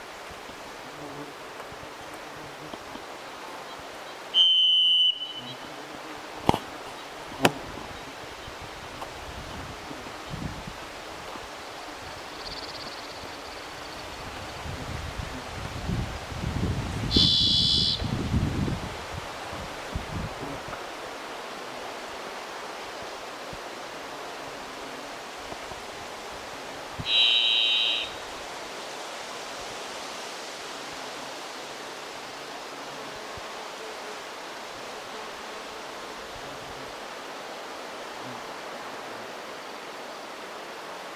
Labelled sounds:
Varied Thrush (Ixoreus naevius)
- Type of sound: song
- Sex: male
- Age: adult
- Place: Hope, Kenai Peninsula Borough, Alaska, United States
- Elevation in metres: 460
- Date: 2019-07-01 10:00
- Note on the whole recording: Bird singing from conifers close to road but thick vegetation so could not observe